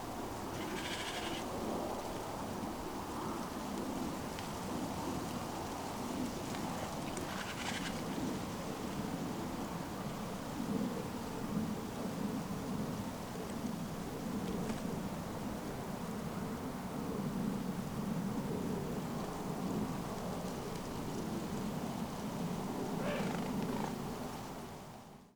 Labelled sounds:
Eurasian Eagle-Owl (Bubo bubo)